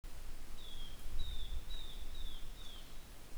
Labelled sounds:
Southern Beardless Tyrannulet (Camptostoma obsoletum)
- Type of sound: song
- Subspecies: sclateri
- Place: Loja, Ecuador
- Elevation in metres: 480
- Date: 2014-04-17 08:00